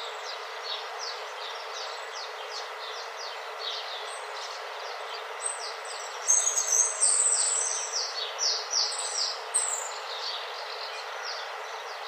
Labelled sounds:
Little Swift (Apus affinis)
- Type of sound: flight call